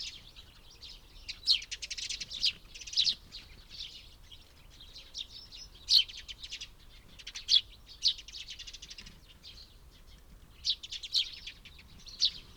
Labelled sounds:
Eurasian Tree Sparrow (Passer montanus)
- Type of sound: call